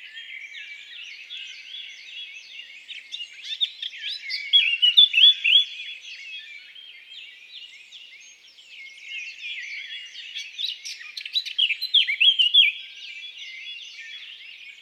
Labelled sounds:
Eurasian Blackcap (Sylvia atricapilla)
- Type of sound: song